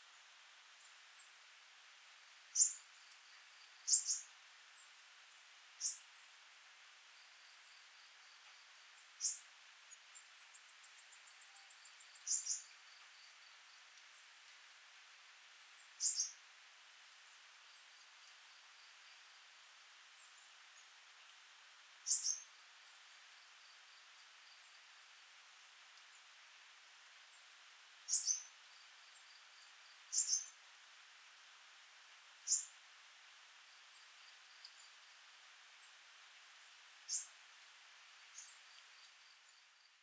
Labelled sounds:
Crimson Sunbird (Aethopyga siparaja)
- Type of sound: call